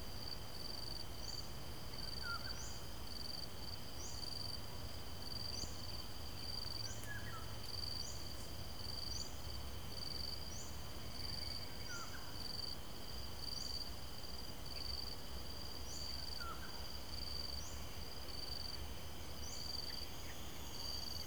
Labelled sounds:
Loxoblemmus parabolicus
- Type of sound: calling song
- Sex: male
- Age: adult
- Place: Botanic Gardens, Singapore
- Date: 1993-03-01
- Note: Filename: 0594loxo.wav; light: light; tape no.: SO1/93; filter: cut below 500 Hz; Tiere im Schatten?